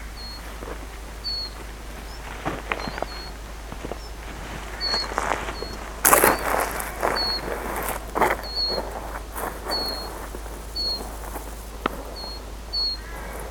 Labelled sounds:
Common Chiffchaff (Phylloscopus collybita)
- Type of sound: call